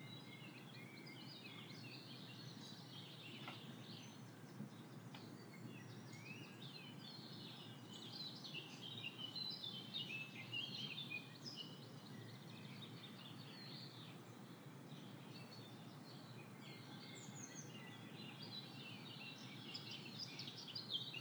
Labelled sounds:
Eurasian Blackcap (Sylvia atricapilla)